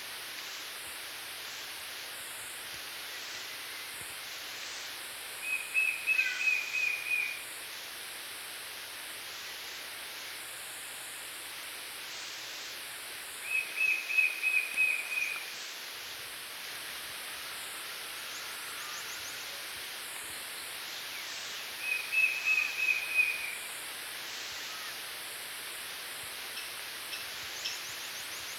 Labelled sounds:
White-shouldered Fire-eye (Pyriglena leucoptera)
- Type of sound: song